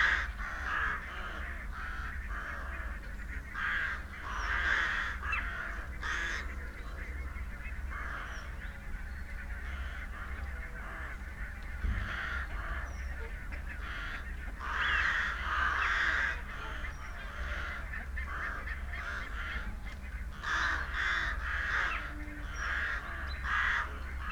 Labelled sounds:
Rook (Corvus frugilegus)